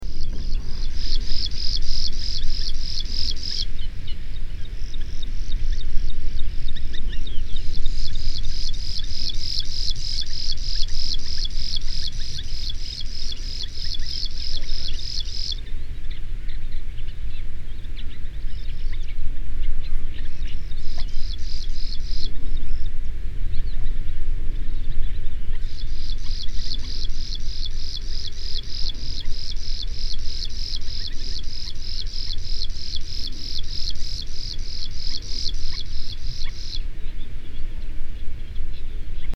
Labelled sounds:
Delicate Prinia (Prinia lepida)
- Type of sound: song
- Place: Göksü delta, Turkey
- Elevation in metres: 0
- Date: 2002-06-17 09:50